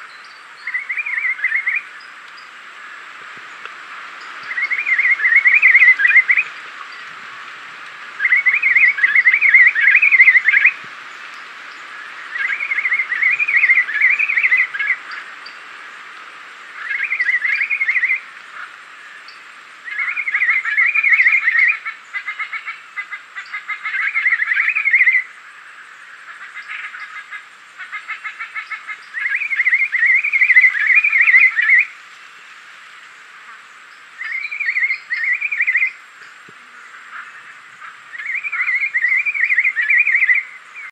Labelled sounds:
East Coast Akalat (Sheppardia gunningi)
- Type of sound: song